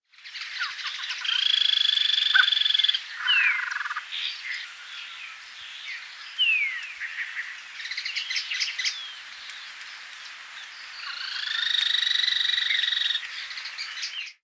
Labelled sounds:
Scarlet-backed Woodpecker (Veniliornis callonotus)
- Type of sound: call
- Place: Bosque Pomac, Lambayeque, Peru
- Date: 2007-12-24 10:30
- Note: ID certainty 100%. (Archiv. tape 521 side A track 31 seq. A)